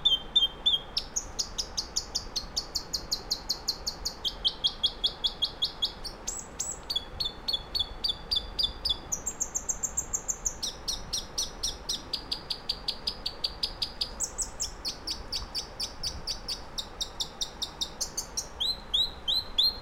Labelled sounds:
South Island Robin (Petroica australis)
- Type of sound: song